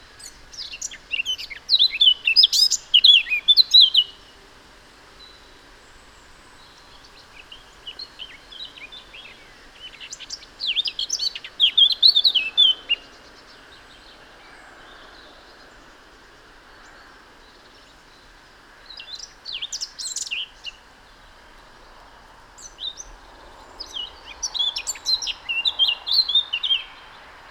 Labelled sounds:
Eurasian Blackcap (Sylvia atricapilla)
- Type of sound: call, song
- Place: Vigneux-de-Bretagne, Loire-Atlantique, Pays de la Loire, France
- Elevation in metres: 50
- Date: 2017-06-05 16:56